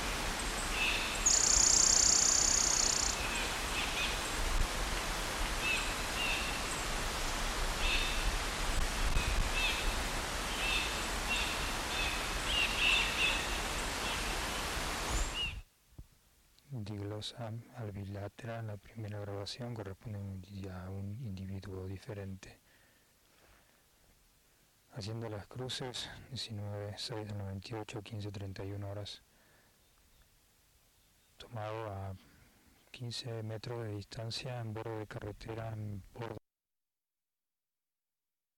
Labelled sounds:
White-sided Flowerpiercer (Diglossa albilatera)
- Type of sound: song